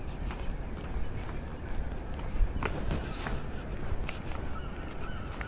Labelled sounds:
Common Kingfisher (Alcedo atthis)
- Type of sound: flight call
- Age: adult
- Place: Great Britain, Somerset, England, United Kingdom
- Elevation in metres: 10
- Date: 2021-09-08 07:12